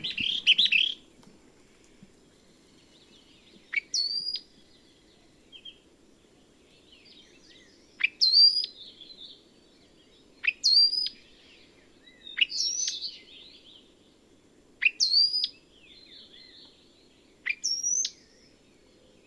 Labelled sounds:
Firethroat (Calliope pectardens)
- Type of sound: song